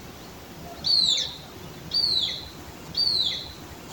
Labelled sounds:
Hen Harrier (Circus cyaneus)
- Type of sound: begging call
- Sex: female
- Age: adult
- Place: Arrondissement de Châtellerault (near Vellèches), Vienne, Nouvelle-Aquitaine, France
- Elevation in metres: 120
- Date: 2022-04-12 14:00
- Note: Heard repeatedly calling from unseen position on the ground in pine forest with clearings. Recorded the call on a mobile phone and then accidentally played it back, at which point the bird flew off, presumably from a nest, but we withdrew immediately